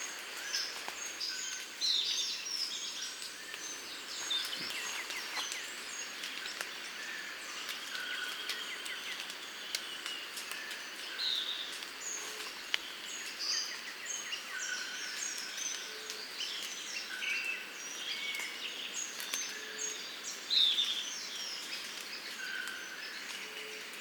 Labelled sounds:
Euler's Flycatcher (Lathrotriccus euleri)
- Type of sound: song